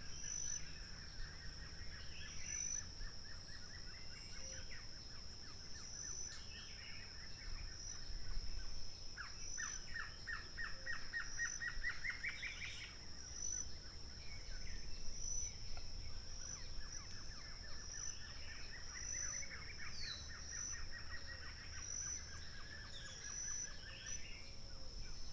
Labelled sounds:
Black-crested Antshrike (Sakesphorus canadensis)
- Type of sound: song